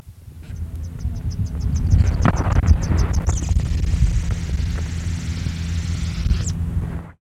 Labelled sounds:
Peruvian Pipit (Anthus peruvianus)
- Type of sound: display in flight
- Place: Lomas de Lachay, Lima, Peru
- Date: 2007-09-12 11:35